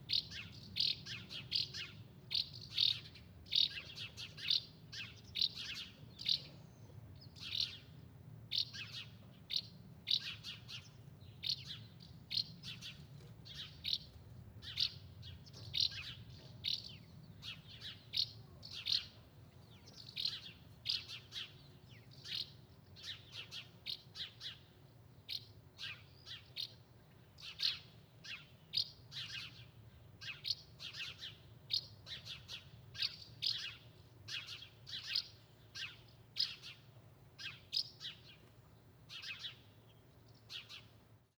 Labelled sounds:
Common House Martin (Delichon urbicum)